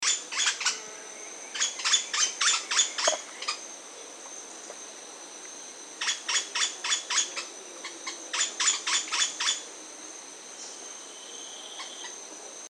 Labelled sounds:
Stripe-cheeked Woodpecker (Piculus callopterus)
- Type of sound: alarm call, call
- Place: Altos del Torreon, Altos de Cerro Azul, Panama
- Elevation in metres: 800
- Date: 2019-05-13 17:00